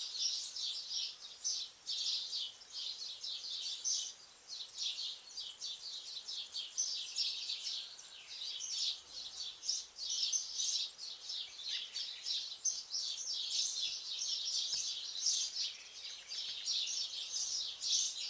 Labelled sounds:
House Sparrow (Passer domesticus)